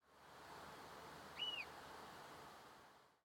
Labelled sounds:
Eurasian Oystercatcher (Haematopus ostralegus)
- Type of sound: nocturnal flight call
- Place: Arrondissement Halle-Vilvoorde (near Linkebeek), Vlaams-Brabant, Vlaams Gewest, Belgium
- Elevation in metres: 40
- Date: 2022-06-14 03:15